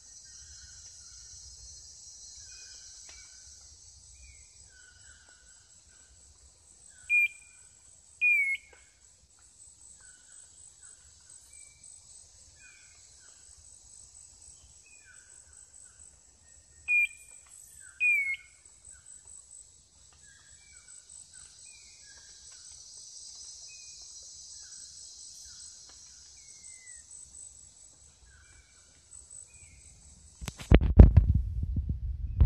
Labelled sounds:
Chestnut-backed Antbird (Poliocrania exsul)
- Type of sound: song